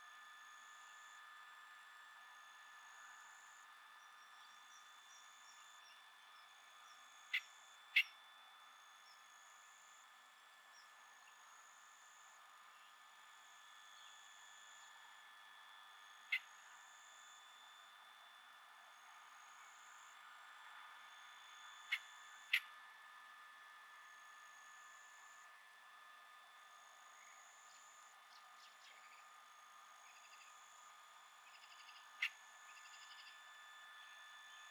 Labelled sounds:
Clamorous Reed Warbler (Acrocephalus stentoreus)
- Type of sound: subsong